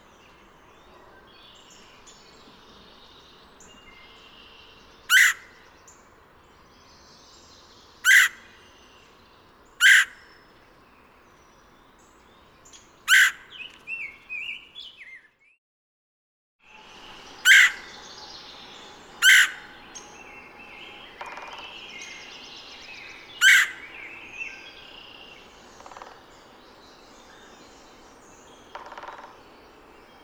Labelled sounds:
Red-headed Woodpecker (Melanerpes erythrocephalus)